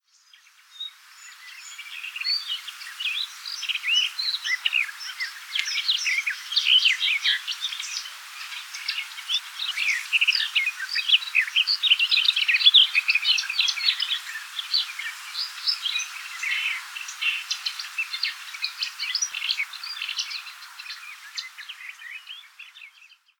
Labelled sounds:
Garden Warbler (Sylvia borin)
- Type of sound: song
- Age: adult
- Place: City of Matlosana (near Klerksdorp), Southern DC, North West, South Africa
- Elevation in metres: 1300
- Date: 2020-03-06 17:30
- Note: Continuous warbling from thick riverine vegetation